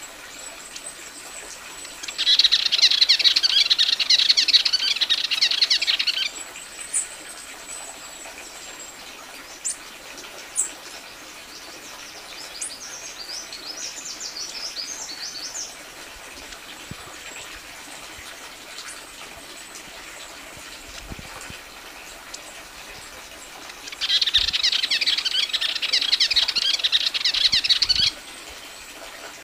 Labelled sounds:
Scarlet-bellied Mountain Tanager (Anisognathus igniventris)
- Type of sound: song